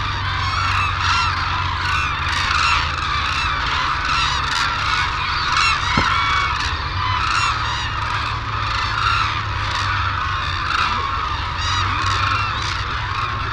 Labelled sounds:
Hooded Crane (Grus monacha)